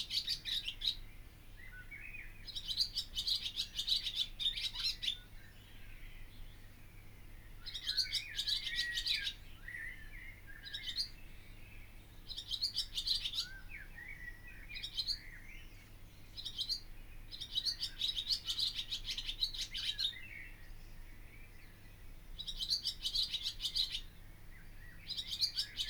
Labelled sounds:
Barn Swallow (Hirundo rustica)
- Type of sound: song